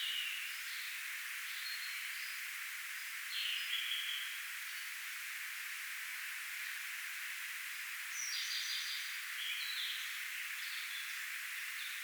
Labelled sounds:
Siberian Blue Robin (Larvivora cyane)
- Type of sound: song